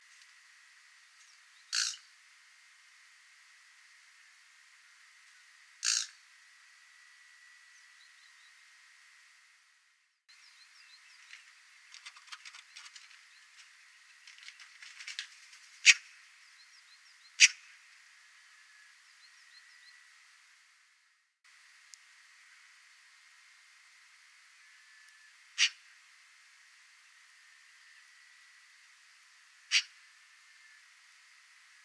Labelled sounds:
Eurasian Magpie (Pica pica)
- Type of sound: call
- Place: Straumsbukta SNI, Norway
- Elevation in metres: 10
- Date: 2019-04-07 06:00
- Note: Zoom H5 Telinga mic without parabolic. Filter due to heatpump nearby